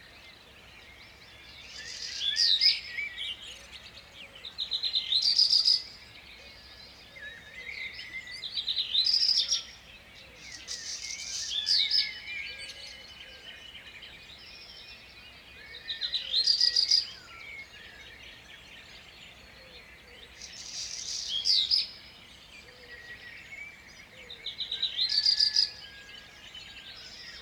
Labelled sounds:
Black Redstart (Phoenicurus ochruros)